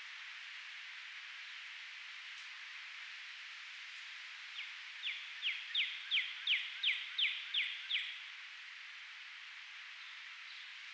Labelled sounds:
Northern Cardinal (Cardinalis cardinalis)